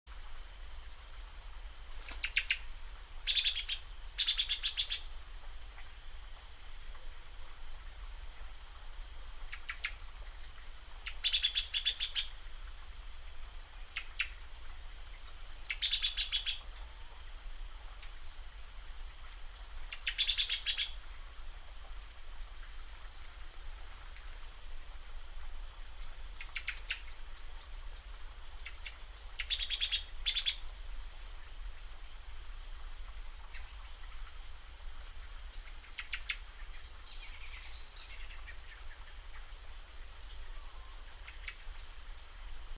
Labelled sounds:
Song Thrush (Turdus philomelos)
- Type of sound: call
- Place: arroyo algarbe, hinojos, huelva, andalucía, Spain
- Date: 2016-11-07
- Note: Vocalizaciones justo antes del anochecer en un arroyo tupido de zarzas con algunos chopos. Este lugar funciona de dormidero para muchas aves como zorzales, pardillos o trigueros